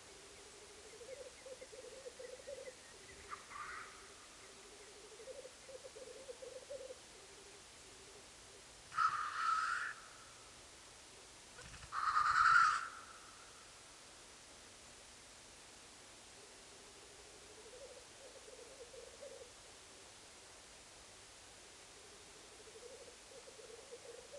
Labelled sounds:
Black Grouse (Lyrurus tetrix)
- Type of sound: song